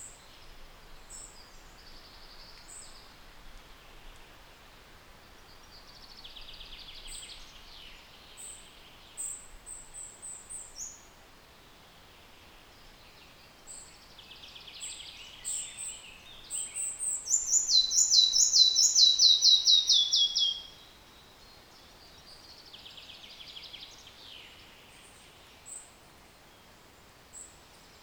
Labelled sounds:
Red-breasted Flycatcher (Ficedula parva)
- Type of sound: song